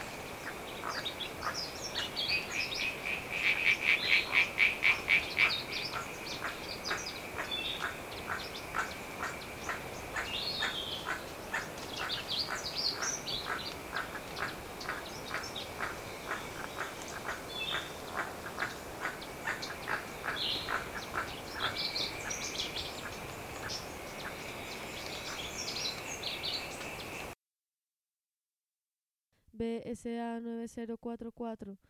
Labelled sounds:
White-throated Toucanet (Aulacorhynchus albivitta)